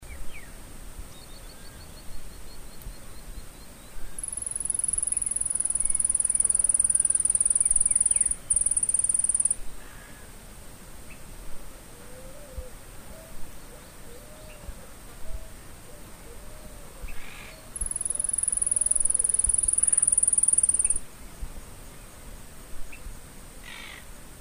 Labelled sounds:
Gilded Sapphire (Hylocharis chrysura)
- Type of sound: song
- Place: Argentina Estancia La Sirena, Ruta 40 y 42, San Martin, Corrientes, Argentina
- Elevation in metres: 40
- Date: 2011-11-27